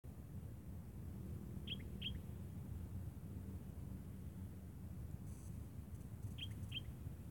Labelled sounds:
Cape Bulbul (Pycnonotus capensis)
- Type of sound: call
- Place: Zevenwacht Wine Estate (near Cape Town), Cape Town, Western Cape, South Africa
- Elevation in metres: 220
- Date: 2016-01-22 08:00
- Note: This call was recorded on 22 January 2016 at Zevenwacht Wine Estate